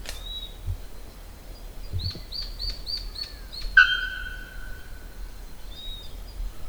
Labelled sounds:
Rough-legged Tyrannulet (Phyllomyias burmeisteri)
- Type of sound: call, song
- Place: Vale da Revolta, Teresópolis, Rio de Janeiro, Brazil
- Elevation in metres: 1000
- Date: 2021-08-10 10:30